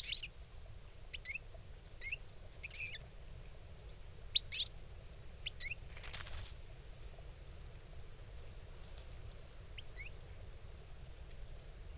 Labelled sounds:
European Goldfinch (Carduelis carduelis)